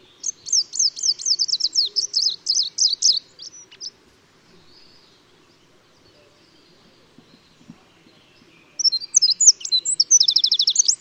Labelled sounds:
Greenish Warbler (Phylloscopus trochiloides)